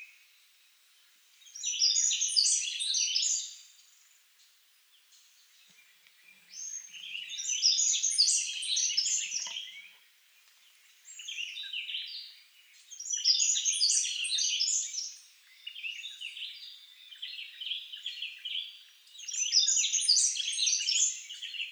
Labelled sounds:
Rufous-browed Wren (Troglodytes rufociliatus)
- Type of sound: song